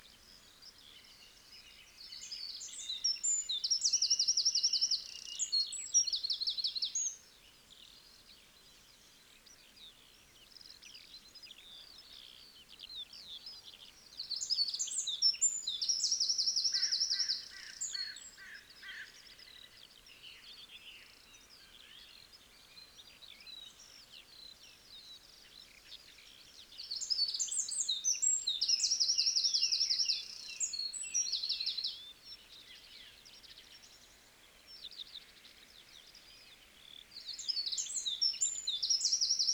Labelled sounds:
Eurasian Wren (Troglodytes troglodytes)
- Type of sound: song
- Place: Bath Racecourse, Bath and North East Somerset, England, United Kingdom
- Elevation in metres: 240
- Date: 2021-02-21 07:51
- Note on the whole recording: A Wren singing on the edge of Bath Racecourse where scrub and trees meet grassland. This is the first recording made with a homemade SASS. It's currently just a prototype made from cardboard with a foam head and polystyrene filling. The capsules are Primo EM272s. The recorder is an Olympus LS-12. Moderately edited below 2000 Hz to remove distant road and aircraft sounds